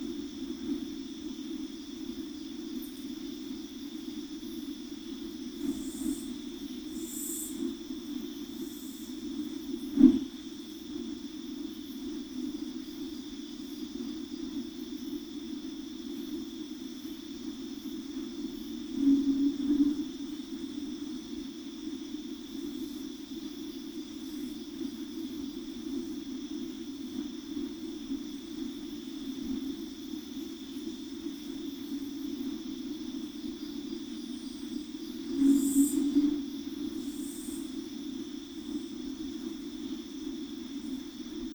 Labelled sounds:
Nocturnal Curassow (Nothocrax urumutum)
- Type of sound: song